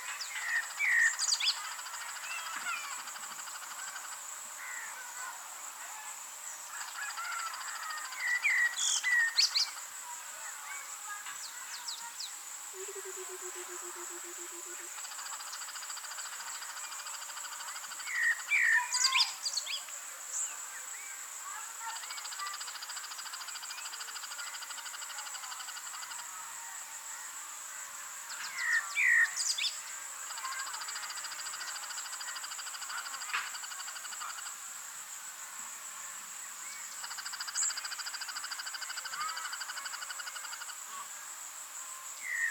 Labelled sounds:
Bare-eyed Thrush (Turdus tephronotus)
- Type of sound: song